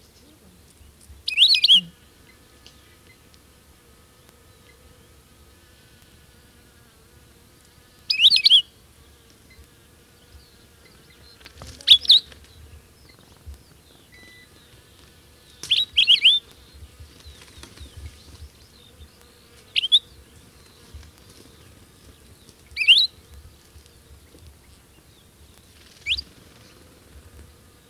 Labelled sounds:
Palila (Loxioides bailleui)
- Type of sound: song
- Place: Kaohe Game Management Area, Hawaii, United States
- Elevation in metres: 2100
- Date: 1997-01-11 14:00
- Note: 7 simple songs from adult male. Converted from .wav to .mp3 with Audacity